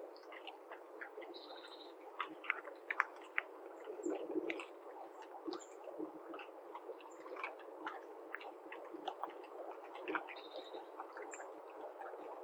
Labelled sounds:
Great Tit (Parus major)
- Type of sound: call